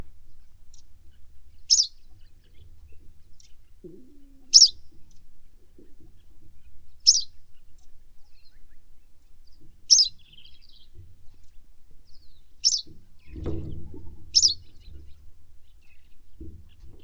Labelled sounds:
Pallas's Reed Bunting (Emberiza pallasi)
- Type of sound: call
- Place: Lamaiin Hiid, Saixan-Ovoo, Dundgovi, Mongolia
- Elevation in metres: 1300
- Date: 2023-05-26 06:04